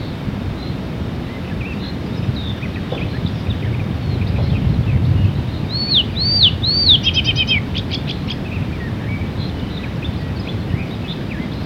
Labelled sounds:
Blyth's Reed Warbler (Acrocephalus dumetorum)
- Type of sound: song